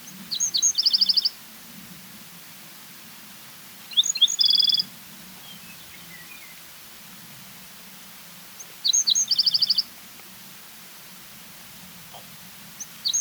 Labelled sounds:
Black-throated Sparrow (Amphispiza bilineata)
- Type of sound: song